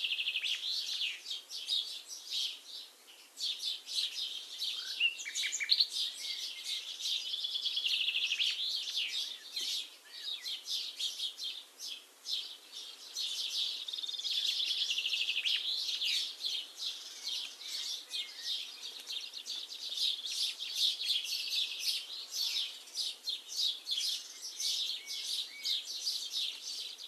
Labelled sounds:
House Sparrow (Passer domesticus)